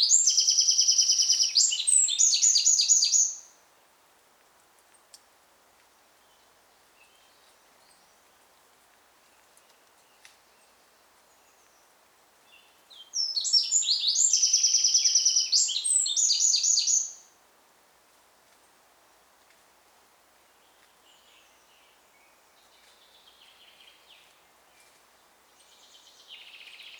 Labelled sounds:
Eurasian Wren (Troglodytes troglodytes)
- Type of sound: song